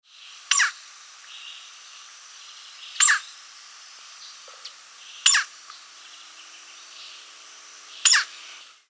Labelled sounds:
Cream-backed Woodpecker (Campephilus leucopogon)
- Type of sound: call
- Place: PN Iguazu, Misiones, Argentina
- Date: 1984-10-18